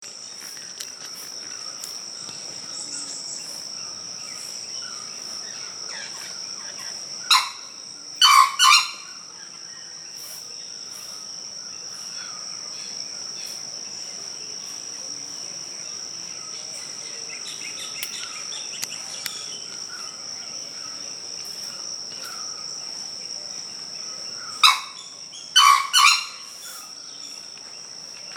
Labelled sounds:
Sri Lanka Junglefowl (Gallus lafayettii)
- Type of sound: call
- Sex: male
- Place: Yatiyanthota (near Kitulgala), Kegalle, Sabaragamuwa Province, Sri Lanka
- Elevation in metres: 70
- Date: 2021-02-10 07:30